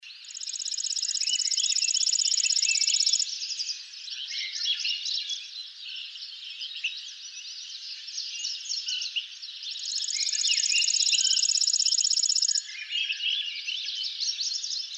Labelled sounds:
Chipping Sparrow (Spizella passerina)
- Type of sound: song
- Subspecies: arizonae
- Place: Meziadin Lake Provincial Park, British Columbia, Canada
- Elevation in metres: 260
- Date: 2014-06-25 04:31
- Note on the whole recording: singing from the ground near sunrise